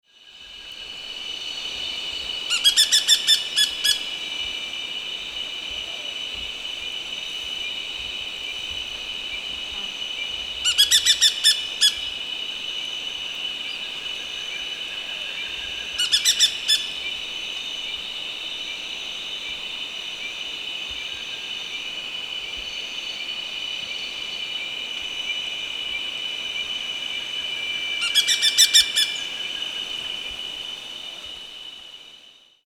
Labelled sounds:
Painted Parakeet (Pyrrhura picta)
- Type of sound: call
- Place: Mana, piste ONF Dégrad Florian, French Guiana
- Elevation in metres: 20
- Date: 2010-09-01